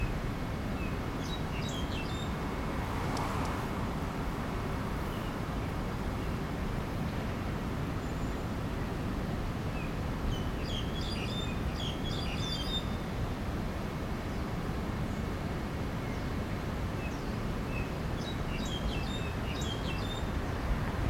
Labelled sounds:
Black-collared Starling (Gracupica nigricollis)
- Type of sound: song
- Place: Zhongzheng District (near Taipei), Taipei City, Taiwan
- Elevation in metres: 0
- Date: 2022-06-29 08:54